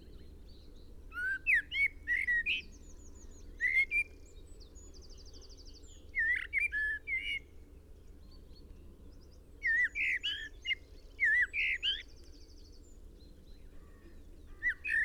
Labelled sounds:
Common Blackbird (Turdus merula)
- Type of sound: song